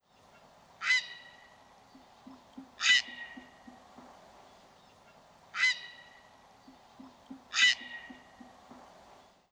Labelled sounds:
Grey Heron (Ardea cinerea)
- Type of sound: call
- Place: Undersåker, Åre Municipality, Jämtlands län, Sweden
- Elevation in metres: 360
- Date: 2019-07-21 09:00